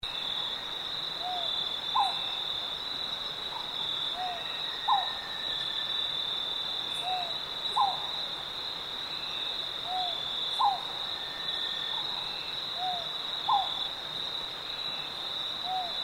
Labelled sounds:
Luzon Hawk-Owl (Ninox philippensis)
- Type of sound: song
- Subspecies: centralis
- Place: Negros; Patag, Philippines
- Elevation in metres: 750
- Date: 2010-05-13
- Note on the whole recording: Previously published on AVoCet as AV10801. Certainty: 100%. ID determined by: not specifically indicated; recordist normally sees birds recorded and indicates if any question. GPS: recordist's estimate